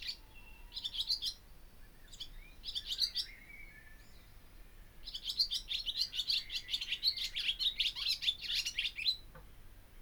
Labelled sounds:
Barn Swallow (Hirundo rustica)
- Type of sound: song